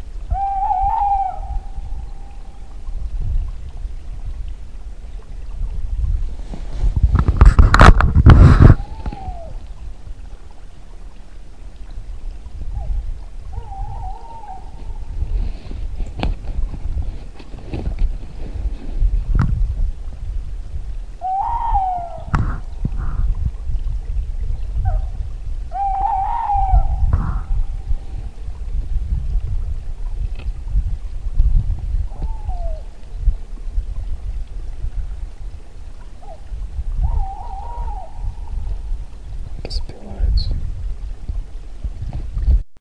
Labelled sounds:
Tawny Owl (Strix aluco)